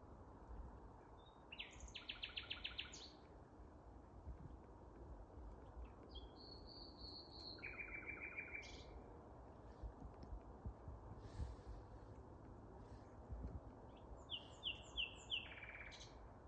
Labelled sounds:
Common Nightingale (Luscinia megarhynchos)
- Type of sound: song